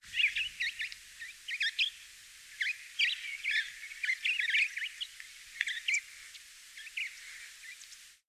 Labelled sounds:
Bright-rumped Yellow Finch (Sicalis uropigyalis)
- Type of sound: call
- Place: Marcapomacocha, Lima, Peru
- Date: 2008-08-09 09:30
- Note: ID certainty 100%. (Archiv. tape 539 side A track 98 seq. A)